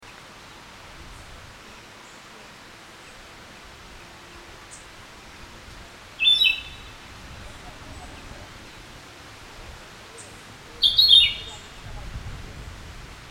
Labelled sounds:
Andean Solitaire (Myadestes ralloides)
- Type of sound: song
- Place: Parque Natural Chicaque, Cundinamarca, Colombia
- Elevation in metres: 2170
- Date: 2014-02-17 10:30